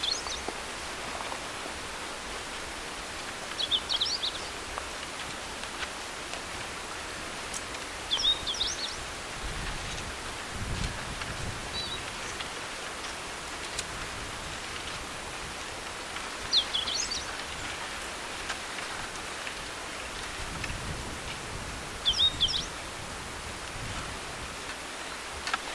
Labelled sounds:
Sulawesi Myzomela (Myzomela chloroptera)